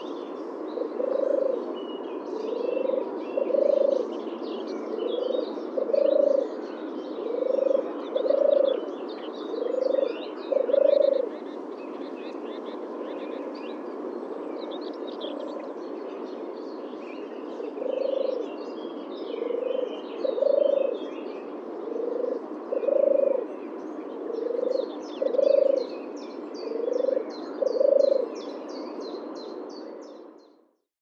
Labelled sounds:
European Turtle Dove (Streptopelia turtur)